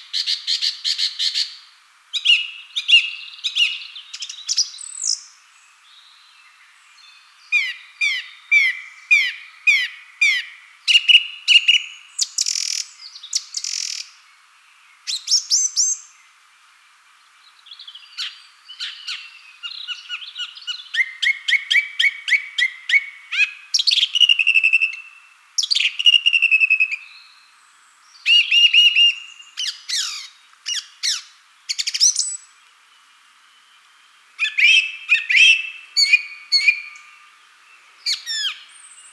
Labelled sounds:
Song Thrush (Turdus philomelos)
- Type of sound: song